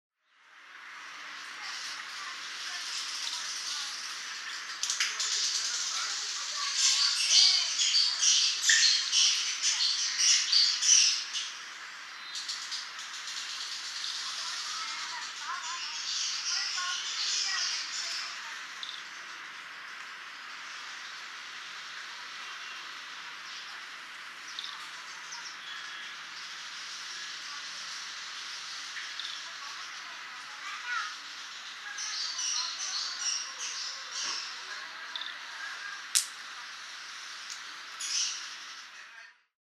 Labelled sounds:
Indian Swiftlet (Aerodramus unicolor)
- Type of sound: call
- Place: Munnar, Idukki County, Kerala, India
- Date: 2017-04-15 17:45
- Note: Calls and echolocation clicks of birds flying inside a small cave